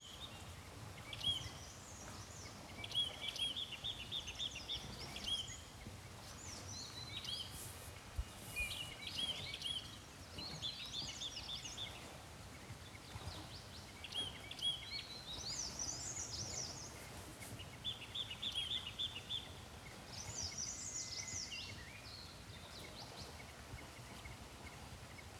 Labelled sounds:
Brown Bullfinch (Pyrrhula nipalensis)
- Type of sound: call
- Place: Longcanggou, Ya'an, Sichuan, China
- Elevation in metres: 1400
- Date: 2022-06-11 10:22